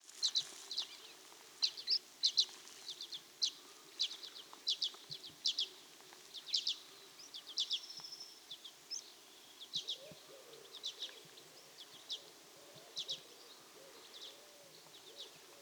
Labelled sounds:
Lesser Redpoll (Acanthis cabaret)
- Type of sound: flight call
- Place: Saint-Léger-en-Yvelines, Yvelines, Île-de-France, France
- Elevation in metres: 130
- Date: 2021-01-24 08:30